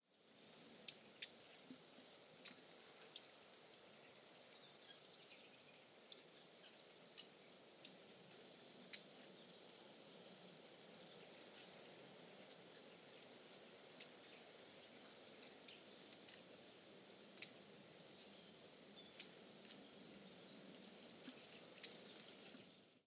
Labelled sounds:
Long-tailed Tit (Aegithalos caudatus)
- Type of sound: call
- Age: adult
- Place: Priorat (near Ulldemolins), Tarragona, Catalonia, Spain
- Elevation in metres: 600
- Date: 2022-03-05 09:30